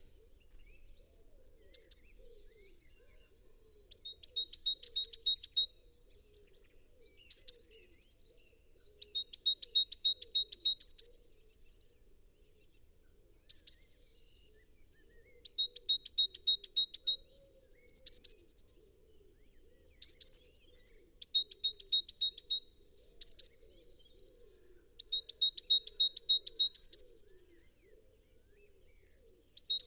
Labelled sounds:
Eurasian Blue Tit (Cyanistes caeruleus)
- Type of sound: song